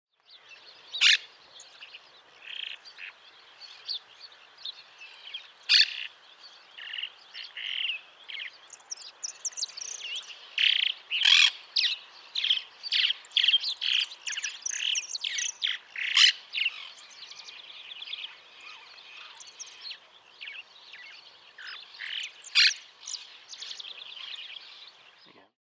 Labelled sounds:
Monk Parakeet (Myiopsitta monachus)